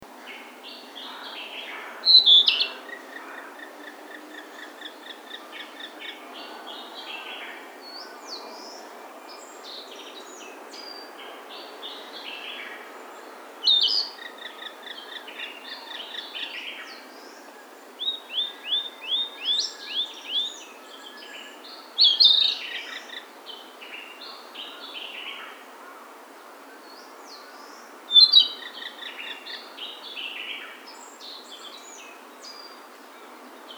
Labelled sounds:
Narcissus Flycatcher (Ficedula narcissina)
- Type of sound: song
- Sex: male
- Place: Lake Furen (site 3) Hokkaido, Japan
- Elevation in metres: 20
- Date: 2013-06-23 05:34
- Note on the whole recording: Same male as on XC155637. This cut demonstrates the considerable variation in the song of this species